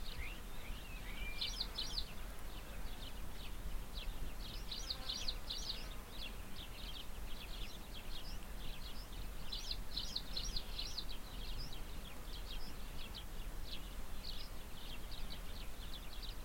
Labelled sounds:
Spanish Sparrow (Passer hispaniolensis)
- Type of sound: song